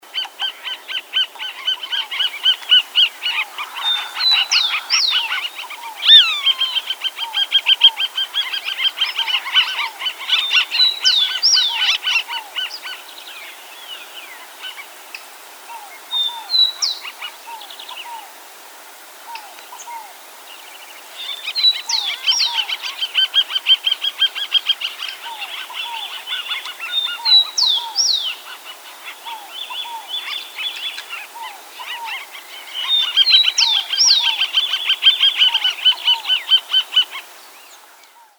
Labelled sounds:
Roadside Hawk (Rupornis magnirostris)
- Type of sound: call, song
- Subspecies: nattereri
- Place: Palmeiras, Chapada Diamantina, Bahia., Brazil
- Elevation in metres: 800
- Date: 2001-11-21 08:08
- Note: Valley of Rio Preto. Caatinga. Two birds soaring very high